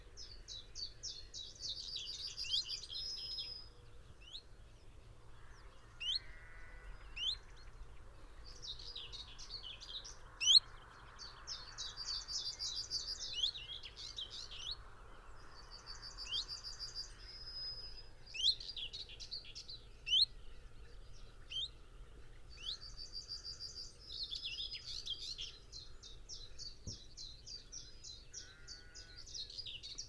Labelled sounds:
Common Chiffchaff (Phylloscopus collybita)
- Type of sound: call, song
- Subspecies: collybita
- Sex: female, male
- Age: adult
- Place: Ryedale District (near Helperthorpe), North Yorkshire, England, United Kingdom
- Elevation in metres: 80
- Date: 2022-05-31 06:52
- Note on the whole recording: Chiffchaff song ... call ... not edited ... background noise ... female visiting nest ... male singing from tree opposite